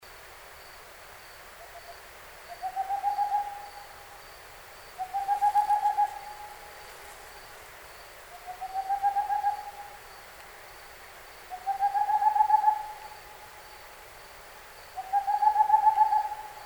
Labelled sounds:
Boreal Owl (Aegolius funereus)
- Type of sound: song
- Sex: male
- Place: Wielbark (near Ostrowy), szczycieński, Warminsko-Mazurskie, Poland
- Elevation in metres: 150
- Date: 2012-06-12 01:00